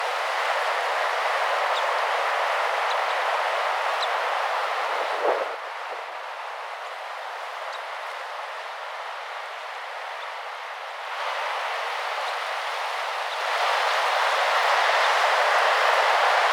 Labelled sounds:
Sanderling (Calidris alba)
- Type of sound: call
- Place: Sandy Hook, Monmouth Co., NJ, United States
- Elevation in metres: 0
- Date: 2020-02-17 09:00
- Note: Along Beach